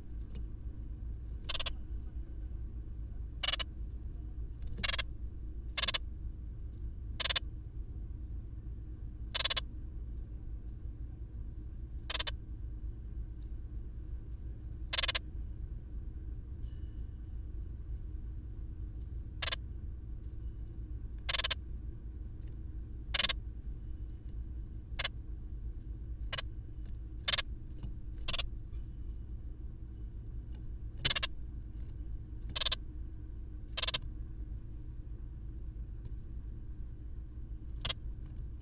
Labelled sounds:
Streak-backed Oriole (Icterus pustulatus)
- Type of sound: call